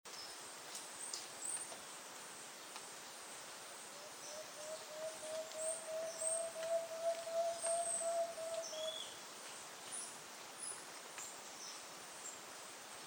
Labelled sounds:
Plain-backed Antpitta (Grallaria haplonota)
- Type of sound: song
- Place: Brisas, Colombia
- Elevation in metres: 1400
- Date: 2021-11-05 08:00